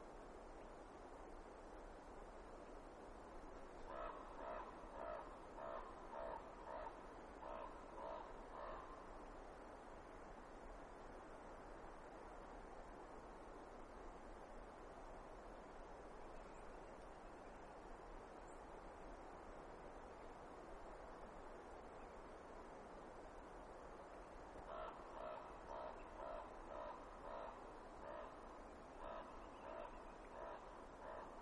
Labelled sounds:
Northern Raven (Corvus corax)
- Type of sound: call